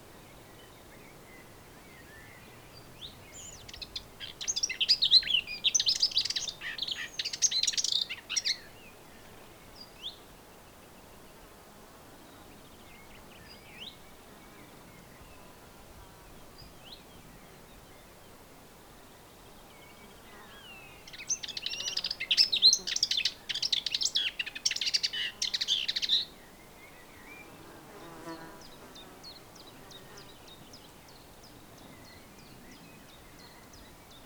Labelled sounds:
Subalpine Warbler (Sylvia cantillans)
- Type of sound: song